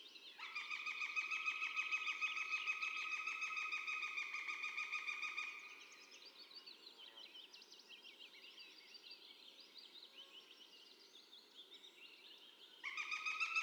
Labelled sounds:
Northern Goshawk (Accipiter gentilis)
- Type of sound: call